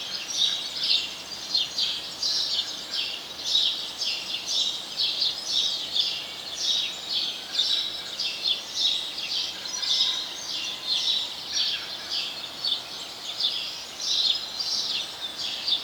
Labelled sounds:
House Sparrow (Passer domesticus)
- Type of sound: call